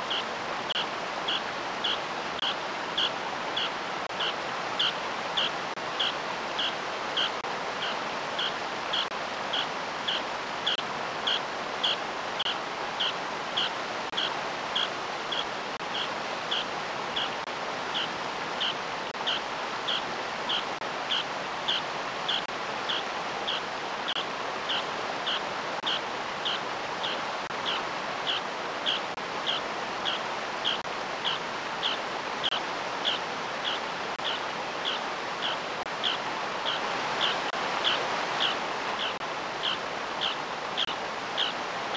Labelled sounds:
Vilcabamba Tapaculo (Scytalopus urubambae)
- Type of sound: song